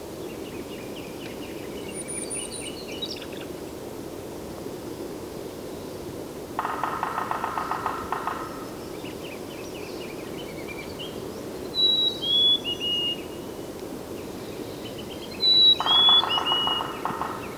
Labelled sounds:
Mountain Chickadee (Poecile gambeli)
- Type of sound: song